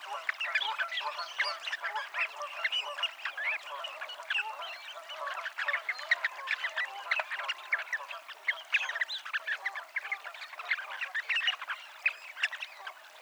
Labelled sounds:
Dunlin (Calidris alpina)
- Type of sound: call